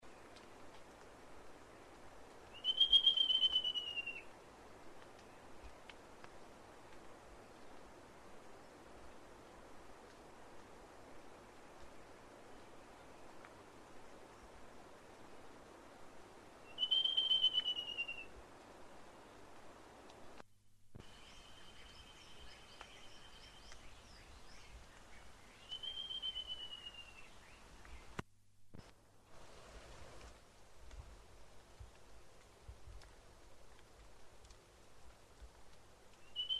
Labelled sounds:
Slaty-crowned Antpitta (Grallaricula nana)
- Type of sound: song
- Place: Reserva Tapichalaca, Valladolid, Zamora-Chinchipe, Ecuador
- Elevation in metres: 2500
- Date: 2005-12-18 07:55